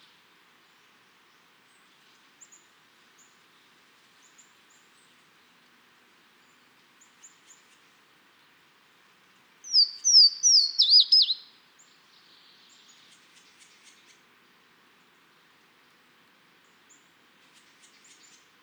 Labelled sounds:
Louisiana Waterthrush (Parkesia motacilla)
- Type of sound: song